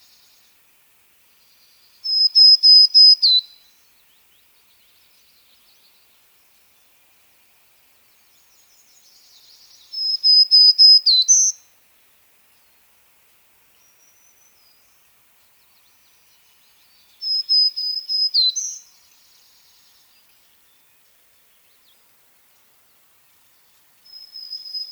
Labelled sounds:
Black-throated Green Warbler (Setophaga virens)
- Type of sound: song